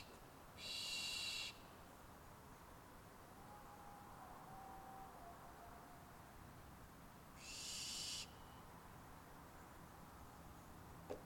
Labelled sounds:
Western Barn Owl (Tyto alba)